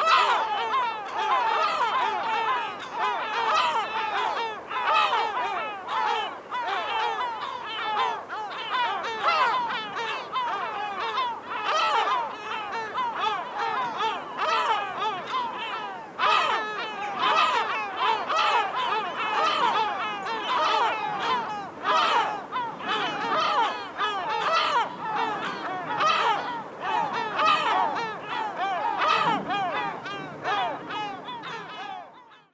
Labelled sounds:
Yellow-legged Gull (Larus michahellis)
- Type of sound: call